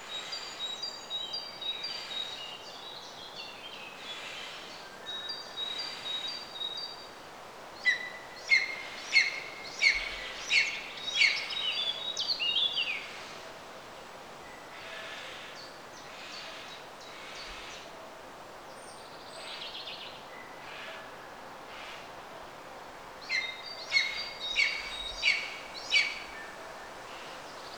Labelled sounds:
Lesser Spotted Eagle (Clanga pomarina)
- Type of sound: call